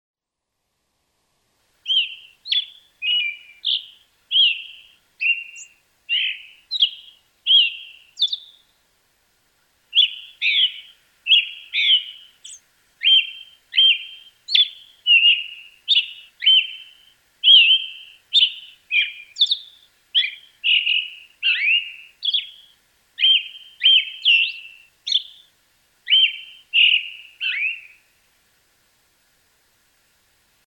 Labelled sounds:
Austral Thrush (Turdus falcklandii)
- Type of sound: Song
- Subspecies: magellanicus
- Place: Puerto Madryn, Chubut, Argentina
- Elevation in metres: 10
- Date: 2003-11-30